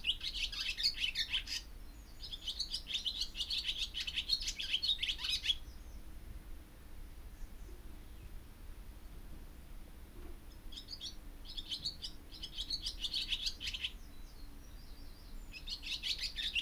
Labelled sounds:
Barn Swallow (Hirundo rustica)
- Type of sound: song